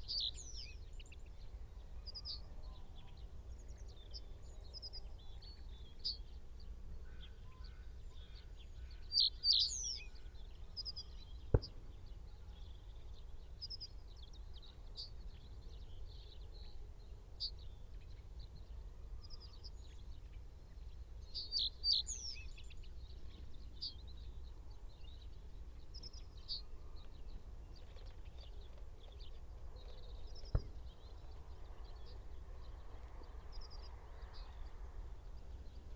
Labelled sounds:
Common Reed Bunting (Emberiza schoeniclus)
- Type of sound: song